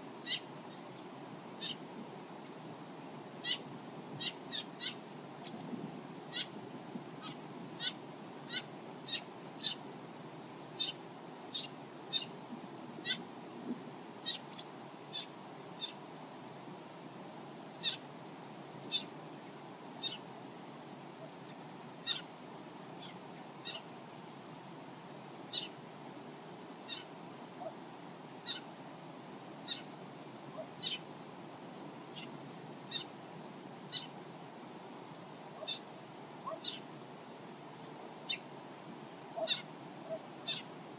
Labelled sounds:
Eurasian Tree Sparrow (Passer montanus)